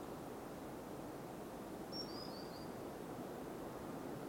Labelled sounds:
Common Sandpiper (Actitis hypoleucos)
- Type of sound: call, flight call, nocturnal flight call
- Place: Filey, North Yorkshire, England, United Kingdom
- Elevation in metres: 50
- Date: 2023-04-29 02:28